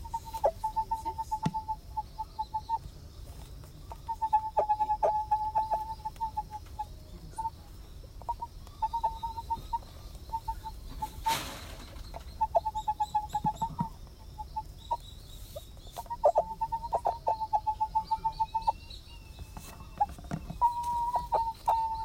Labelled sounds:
White-necked Petrel (Pterodroma cervicalis)
- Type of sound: call